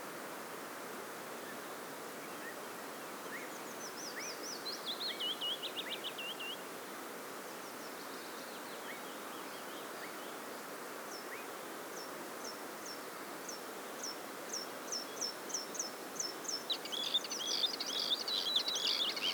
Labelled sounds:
Bluethroat (Luscinia svecica)
- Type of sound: song
- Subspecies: svecica
- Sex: male
- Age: adult
- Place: Straumsbukta SNI, Norway
- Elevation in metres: 10
- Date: 2022-05-30 10:00
- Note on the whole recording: Zoom F6 32-bit float Telinga MK2, same individual as XC748608